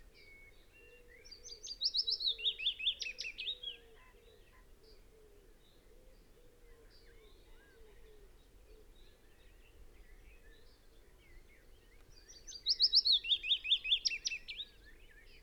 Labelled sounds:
Willow Warbler (Phylloscopus trochilus)
- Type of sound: song